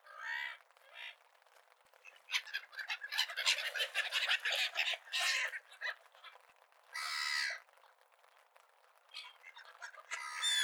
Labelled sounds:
Black-headed Gull (Chroicocephalus ridibundus)
- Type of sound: call